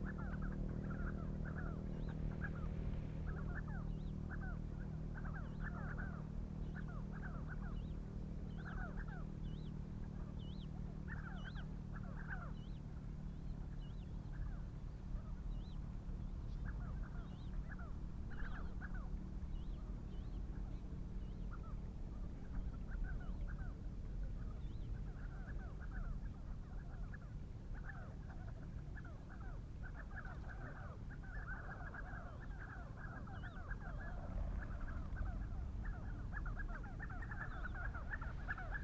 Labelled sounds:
Spotted Sandgrouse (Pterocles senegallus)
- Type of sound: call